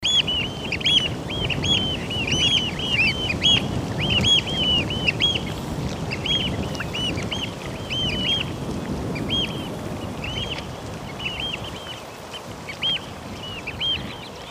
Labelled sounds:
Eurasian Oystercatcher (Haematopus ostralegus)
- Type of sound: call
- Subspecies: ostralegus
- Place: Buytenpark, Zoetermeer, Netherlands
- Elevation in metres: 0
- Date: 2010-04-14 19:53
- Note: several birds in flight